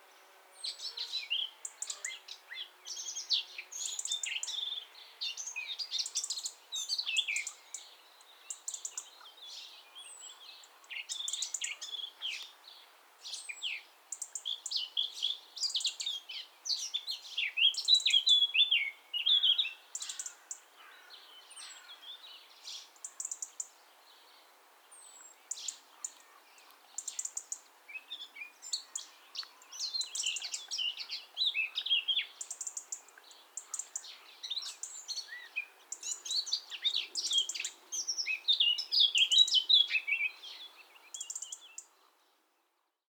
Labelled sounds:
Eurasian Blackcap (Sylvia atricapilla)
- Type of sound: song